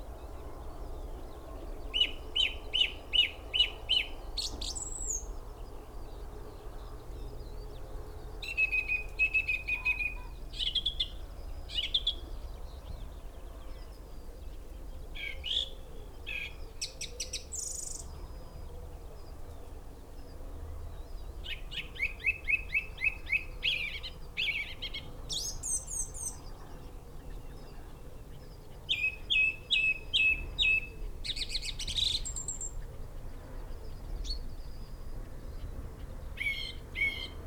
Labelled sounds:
Song Thrush (Turdus philomelos)
- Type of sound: song